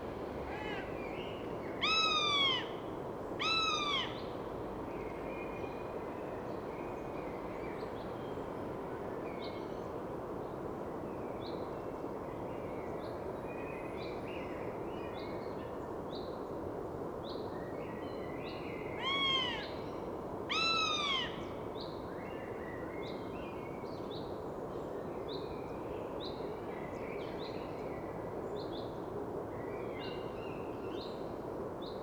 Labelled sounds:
Northern Goshawk (Accipiter gentilis)
- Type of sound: call